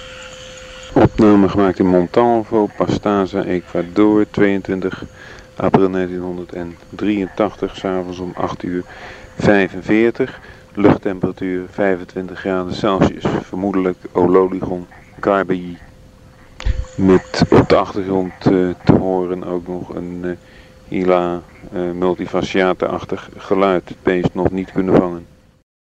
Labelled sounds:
Scinax garbei